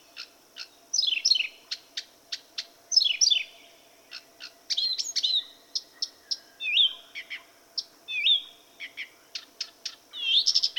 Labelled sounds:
Blyth's Reed Warbler (Acrocephalus dumetorum)